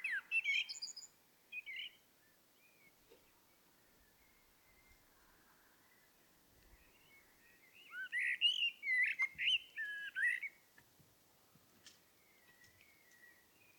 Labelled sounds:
Common Blackbird (Turdus merula)
- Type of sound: song